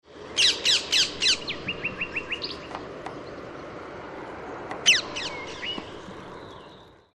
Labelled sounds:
Rose-ringed Parakeet (Psittacula krameri)
- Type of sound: flight call
- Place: - 8:30 Germany Raschigstraße, Ludwigshafen
- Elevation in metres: 97
- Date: 2010-05-10 7:00